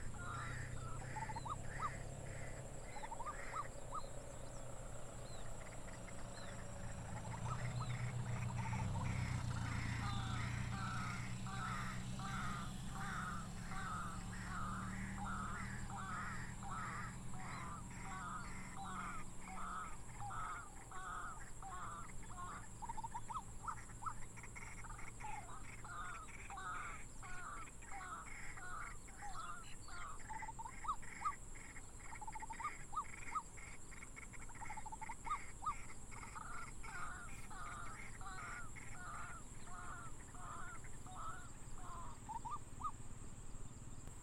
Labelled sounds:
White-breasted Waterhen (Amaurornis phoenicurus)